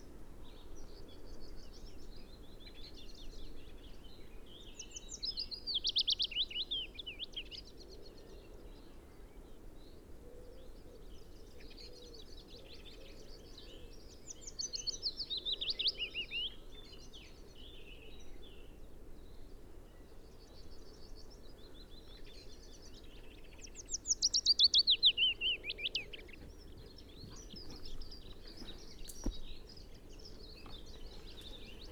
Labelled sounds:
Willow Warbler (Phylloscopus trochilus)
- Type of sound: song